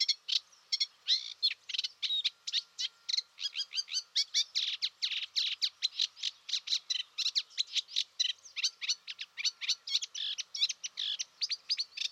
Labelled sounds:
Eurasian Reed Warbler (Acrocephalus scirpaceus)
- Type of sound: song